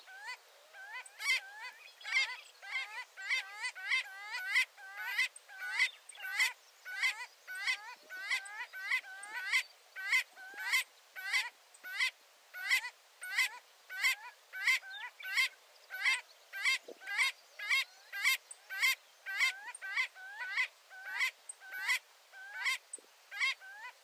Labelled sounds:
Marbled Godwit (Limosa fedoa)
- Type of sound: call
- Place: Invermay No. 305 (near Sheho), Division No. 9, Saskatchewan, Canada
- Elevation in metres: 550
- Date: 2015-06-21 08:00